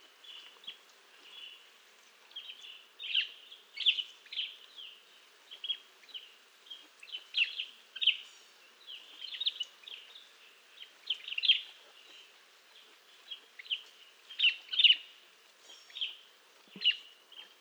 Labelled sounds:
Grey Silky-flycatcher (Ptiliogonys cinereus)
- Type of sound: call